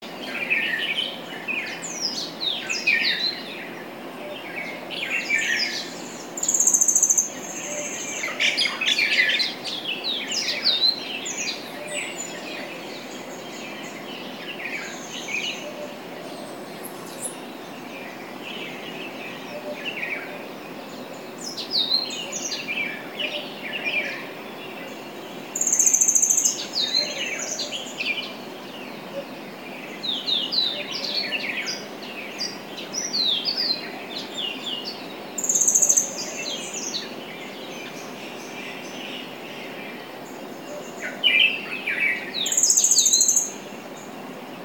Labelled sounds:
Yellow-fronted Canary (Crithagra mozambica)
- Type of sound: call, song
- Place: Curepipe, Plaines Wilhems, Mauritius
- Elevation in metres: 600
- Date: 2014-12-16 09:30